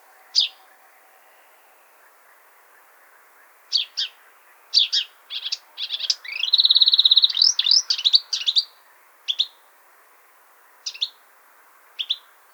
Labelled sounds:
Marsh Warbler (Acrocephalus palustris)